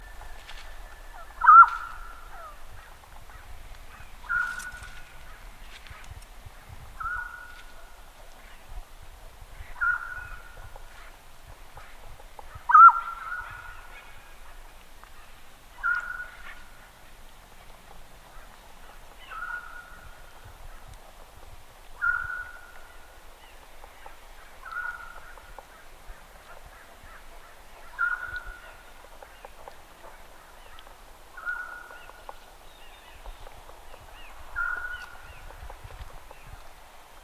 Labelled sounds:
Mountain Quail (Oreortyx pictus)
- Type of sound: song
- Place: Mount Laguna, CA, United States
- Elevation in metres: 1400
- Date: 2007-02-21 12:05
- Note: ID certainty 100%. (Archiv. tape 501 side A track 143 seq. A)